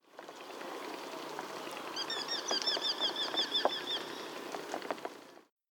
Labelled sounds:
Common Kestrel (Falco tinnunculus)
- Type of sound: flight call
- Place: Hällögern; Västerbotten, Sweden
- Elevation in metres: 0
- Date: 2020-07-23 18:00